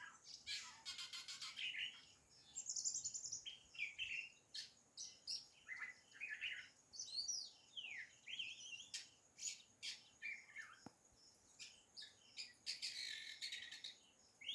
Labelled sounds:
Mocking Cliff Chat (Thamnolaea cinnamomeiventris)